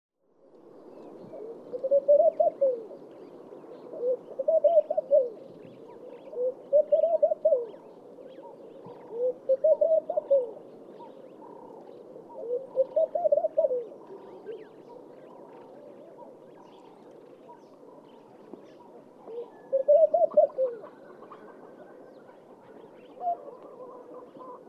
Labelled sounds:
Laughing Dove (Spilopelia senegalensis)
- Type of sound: song
- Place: Tangua river bridge south of Calvinia, Northern Cape, South Africa
- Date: 2017-09-19 15:00